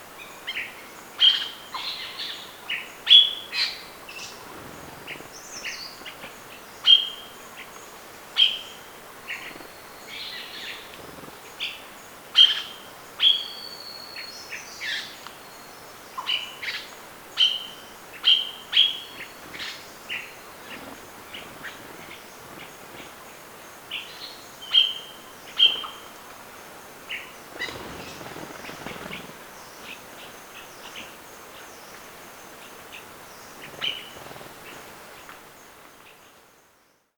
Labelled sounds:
Ashy Bulbul (Hemixos flavala)
- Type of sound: song